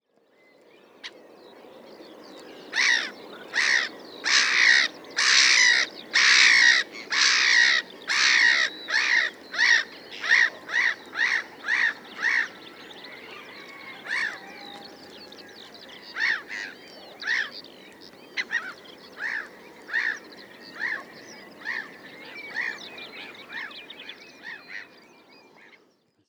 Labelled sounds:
Black-headed Gull (Chroicocephalus ridibundus)
- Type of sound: call
- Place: Daviaud - Pré Colas abris bus, France
- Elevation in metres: 0
- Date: 2023-04-20 06:57